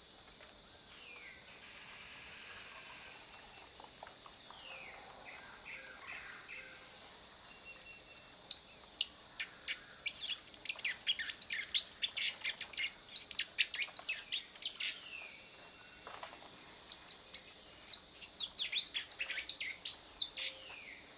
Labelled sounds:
Louisiana Waterthrush (Parkesia motacilla)